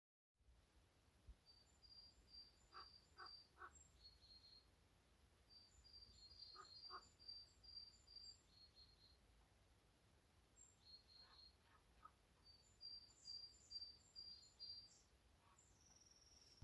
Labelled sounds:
Northern Raven (Corvus corax)
- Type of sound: call
- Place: San Giovanni in Fiore, Provincia di Cosenza, Calabria, Italy
- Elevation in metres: 700
- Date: 2021-02-10 09:00